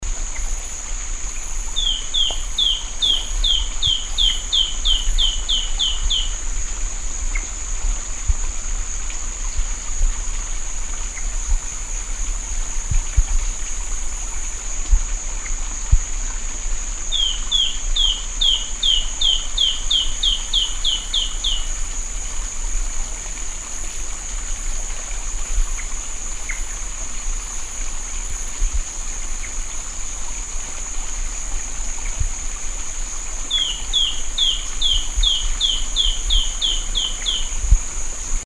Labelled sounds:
Bare-crowned Antbird (Gymnocichla nudiceps)
- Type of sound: song
- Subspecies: sanctamartae
- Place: RNA El Paujil, Serrania de las Quinchas, Santander, Colombia
- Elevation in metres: 190
- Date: 2007-06-11 16:25